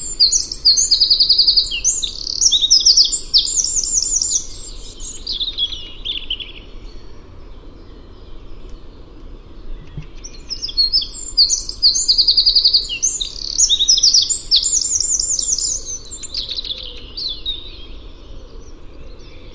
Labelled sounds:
Eurasian Wren (Troglodytes troglodytes)
- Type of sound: song